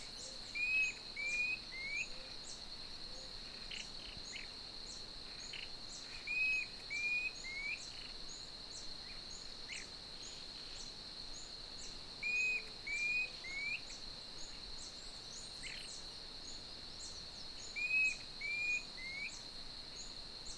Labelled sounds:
Planalto Tyrannulet (Phyllomyias fasciatus)
- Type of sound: song
- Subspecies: brevirostris
- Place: Rio Bonito de Baixo - Nova Friburgo - RJ, Brazil
- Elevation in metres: 850
- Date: 2016-02-09 07:30